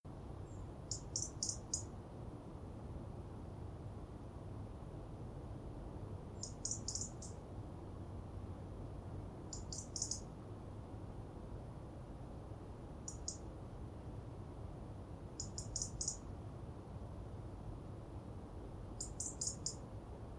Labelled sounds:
European Robin (Erithacus rubecula)
- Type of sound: call
- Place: Arnhem, Arnhem, Gelderland, Netherlands
- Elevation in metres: 10
- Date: 2015-10-29 07:05